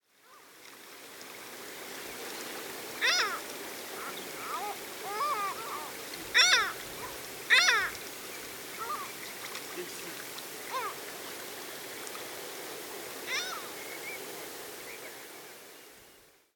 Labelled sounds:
Mediterranean Gull (Ichthyaetus melanocephalus)
- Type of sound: call
- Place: Mimizan, Landes, Nouvelle-Aquitaine, France
- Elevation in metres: 0
- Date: 2021-02-21 14:00